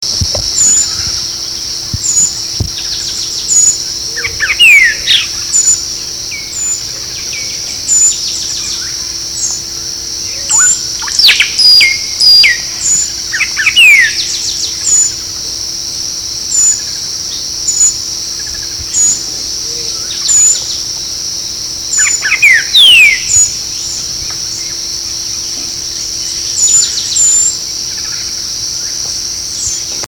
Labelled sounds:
Plumbeous-backed Thrush (Turdus reevei)
- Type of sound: call
- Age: juvenile
- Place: 15km W Macara, Loja, Ecuador
- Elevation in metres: 400
- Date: 2007-04-02 07:00
- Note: saw both juvenile and adult later, had this mis-IDed as Slaty-thrush but altitude dictates this as Plumbeous-backed